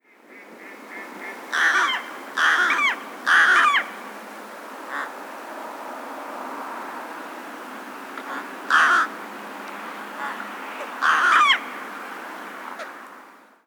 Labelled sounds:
Rook (Corvus frugilegus)
- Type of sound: call
- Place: Tychy, Tychy, śląskie, Poland
- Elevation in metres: 260
- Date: 2020-01-21 10:00
- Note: City park, high pass filter 250 Hz 48 dB, ZOOM H1n